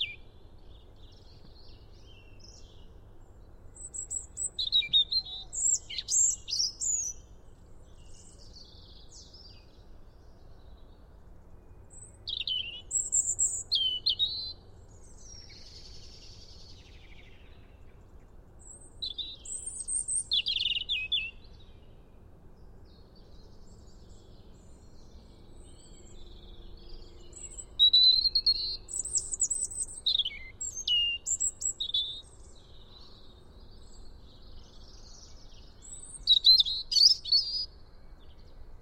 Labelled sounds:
European Robin (Erithacus rubecula)
- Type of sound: song